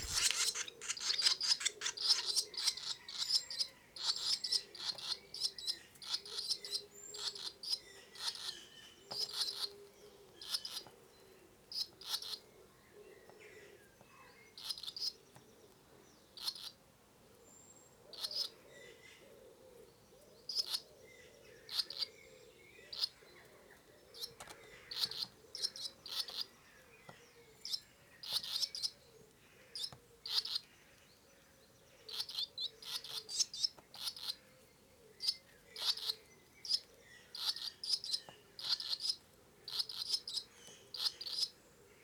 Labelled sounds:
Barn Swallow (Hirundo rustica)